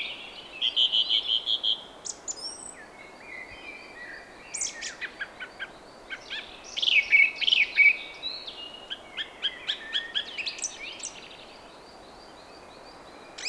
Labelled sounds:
Song Thrush (Turdus philomelos)
- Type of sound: song